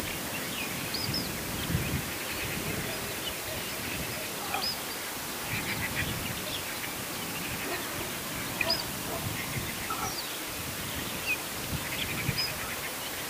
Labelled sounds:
Iberian Grey Shrike (Lanius meridionalis)
- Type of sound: call
- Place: Mata de Lobos, Figueira de Castelo Rodrigo, Guarda, Portugal
- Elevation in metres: 650
- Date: 2020-01-17 12:30